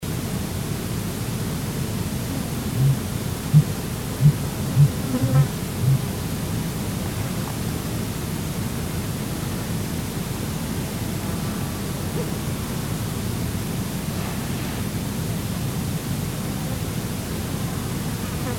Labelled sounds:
Sooty Grouse (Dendragapus fuliginosus)
- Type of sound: song
- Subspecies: fuliginosus
- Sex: male
- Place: Washington: Mt Rainier NP: Sunrise: Sunrise Rim Trail 400 m W Visitor Centre, United States
- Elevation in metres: 1900
- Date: 2018-08-17 10:30
- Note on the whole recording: Female had chicks, but the male displayed nevertheless